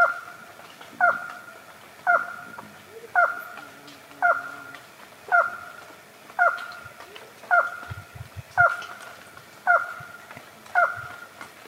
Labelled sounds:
Cryptic Forest Falcon (Micrastur mintoni)
- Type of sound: song